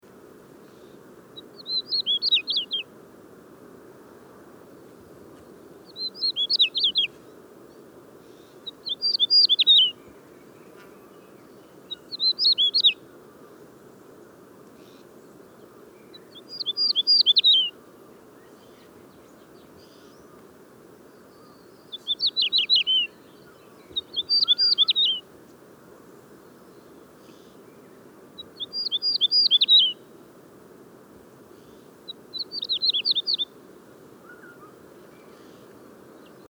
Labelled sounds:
Grey Bush Chat (Saxicola ferreus)
- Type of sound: song
- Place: Lower Mandala road, Arrunachal Pradesh, India
- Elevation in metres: 2400
- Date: 2019-04-25 16:30